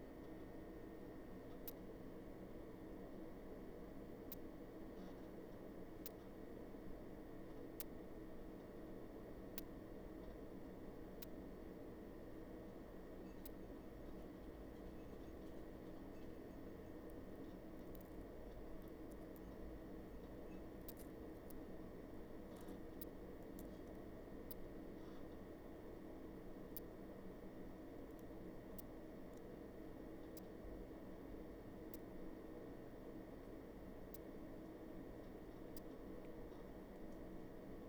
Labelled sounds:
Speckled Bush-cricket (Leptophyes punctatissima)
- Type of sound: calling song